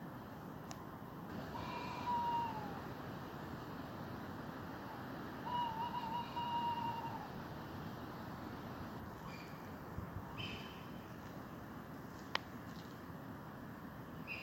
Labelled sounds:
Tawny Owl (Strix aluco)
- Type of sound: call